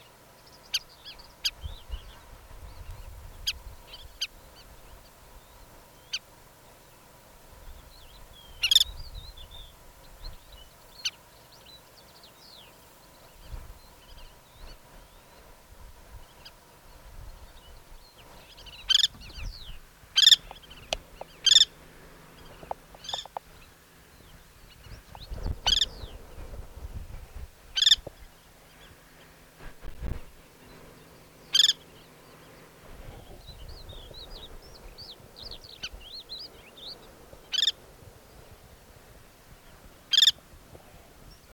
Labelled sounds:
Collared Pratincole (Glareola pratincola)
- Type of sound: call